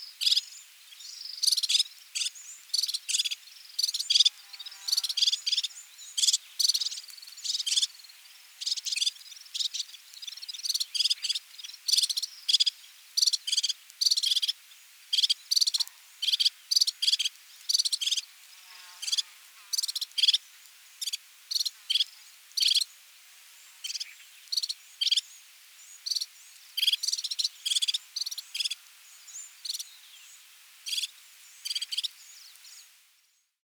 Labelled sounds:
Red-fronted Serin (Serinus pusillus)
- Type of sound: call